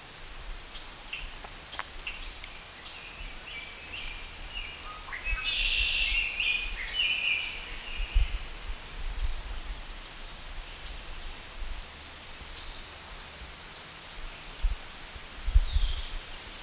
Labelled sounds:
Red-winged Blackbird (Agelaius phoeniceus)